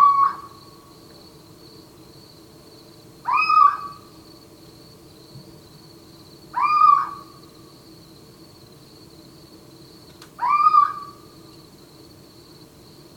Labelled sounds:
Little Owl (Athene noctua)
- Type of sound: song